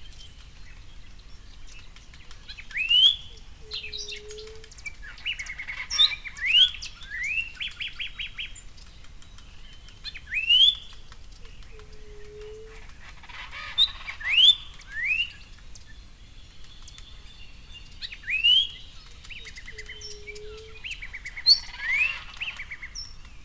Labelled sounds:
Cinnamon-bellied Saltator (Saltator grandis)
- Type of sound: song